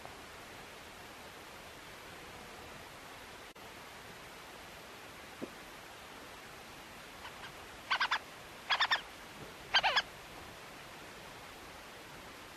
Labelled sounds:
Collared Pratincole (Glareola pratincola)